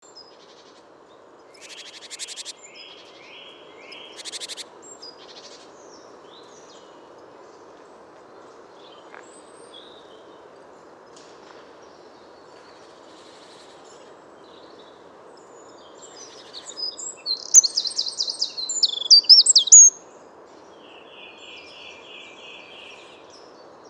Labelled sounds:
Eurasian Wren (Troglodytes troglodytes)
- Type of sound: song
- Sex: male
- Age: adult
- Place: Bois de Vincennes, Paris, Île-de-France, France
- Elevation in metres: 60
- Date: 2020-03-08 08:30